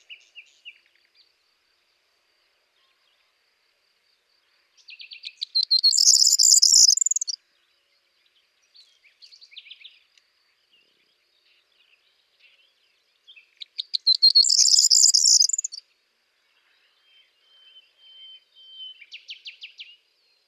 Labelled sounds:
Corn Bunting (Emberiza calandra)
- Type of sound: song